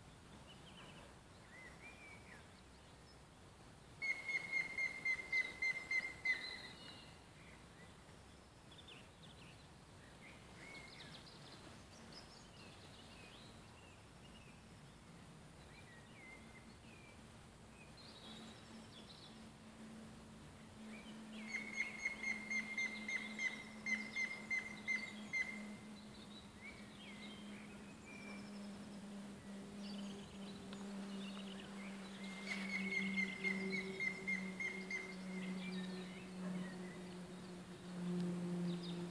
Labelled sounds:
Grey-headed Woodpecker (Picus canus)
- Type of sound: song